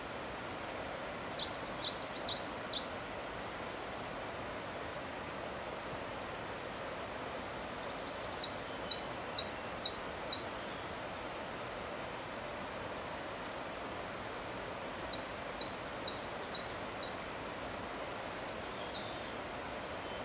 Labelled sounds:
Blyth's Leaf Warbler (Phylloscopus reguloides)
- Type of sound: call, song
- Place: Qingbixi, Dali, Yunnan, China
- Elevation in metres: 2400
- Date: 2022-04-27 9:44